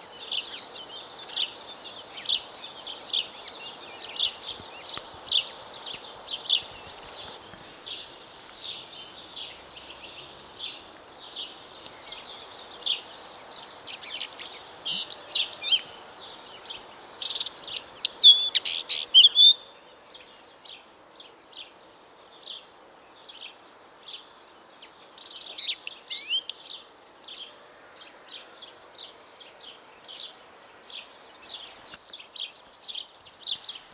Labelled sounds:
Common Redstart (Phoenicurus phoenicurus)